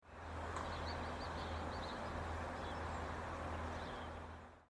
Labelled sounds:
Common Kestrel (Falco tinnunculus)
- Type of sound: flight call
- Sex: male
- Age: adult
- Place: Brederolaan, Eindhoven, Noord-Brabant, Netherlands
- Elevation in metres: 20
- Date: 2023-02-02 08:19